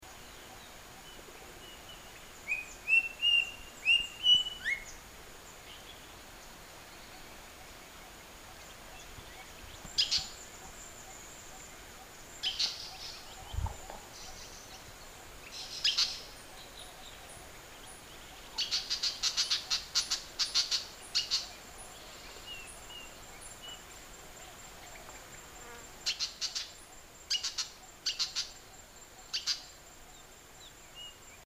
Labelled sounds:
White-browed Fantail (Rhipidura aureola)
- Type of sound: song
- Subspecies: burmanica
- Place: Sorng Rokavorn Community Forest, Oddar Meanchey Province, Cambodia
- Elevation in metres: 60
- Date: 2010-11-23 10:05
- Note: This is the first part of a longer recording